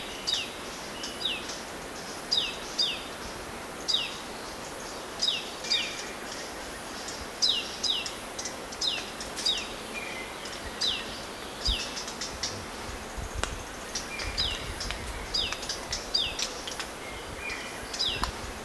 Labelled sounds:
Rufous-winged Sunbird (Cinnyris rufipennis)
- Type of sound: call